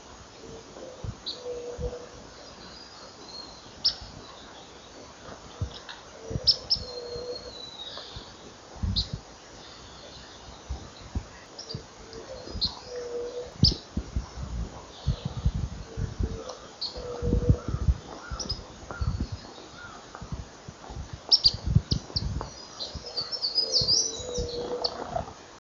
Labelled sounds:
Bay-ringed Tyrannulet (Phylloscartes sylviolus)
- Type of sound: call
- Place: Cruce Caballero, San Pedro, Misiones, Argentina
- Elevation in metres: 700
- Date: 2002-08-03 09:30